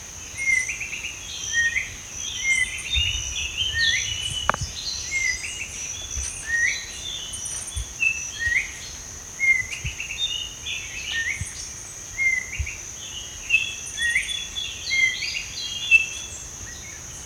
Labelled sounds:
Yellow-backed Oriole (Icterus chrysater)
- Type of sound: song